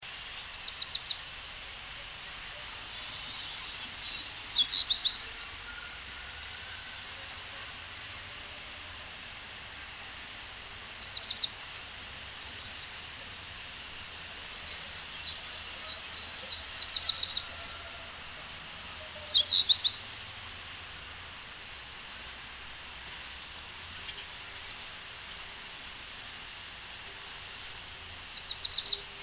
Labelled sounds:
Black Redstart (Phoenicurus ochruros)
- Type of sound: song
- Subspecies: gibraltariensis
- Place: Miedzyborska, Warsaw, Poland
- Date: 2009-07-14 12:00
- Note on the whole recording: highly cleaned